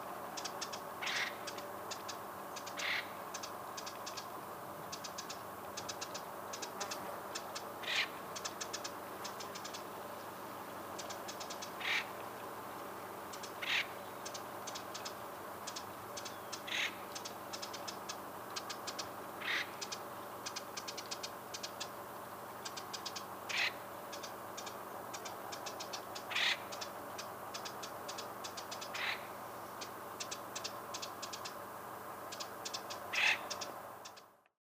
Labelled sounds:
Acorn Woodpecker (Melanerpes formicivorus)
- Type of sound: call